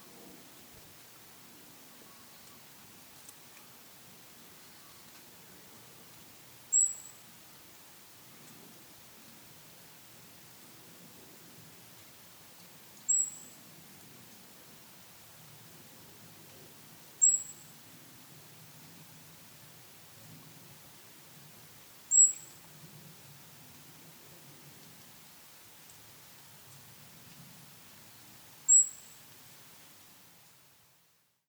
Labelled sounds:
Common Firecrest (Regulus ignicapilla)
- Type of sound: call